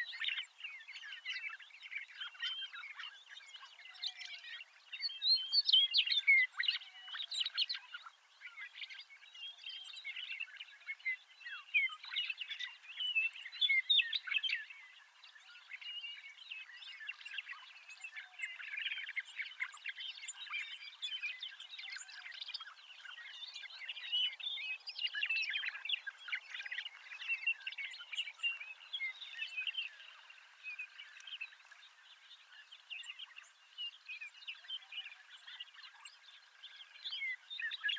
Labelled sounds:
Western Meadowlark (Sturnella neglecta)